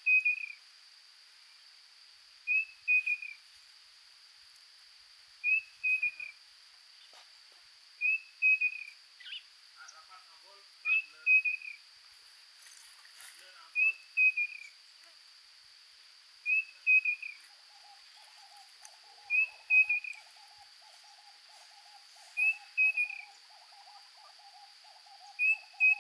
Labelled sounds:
Striped Kingfisher (Halcyon chelicuti)
- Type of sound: song